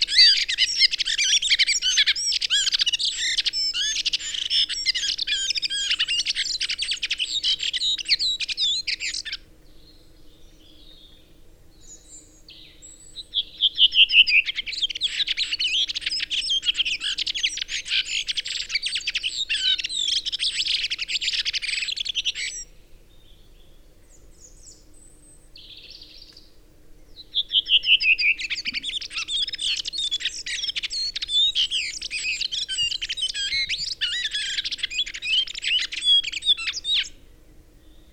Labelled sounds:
Redwing (Turdus iliacus)
- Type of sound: song